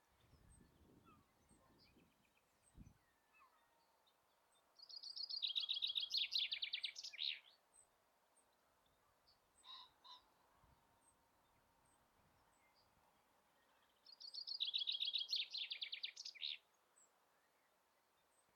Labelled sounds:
Common Chaffinch (Fringilla coelebs)
- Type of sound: call, song
- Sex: female, male
- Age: adult
- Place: Great Britain (near Wansford), East Riding of Yorkshire, England, United Kingdom
- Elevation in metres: 10
- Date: 2020-04-10 14:05
- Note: Male Chaffinch singing in trees above me with response calls from a female. Recorded with a Zoom H1n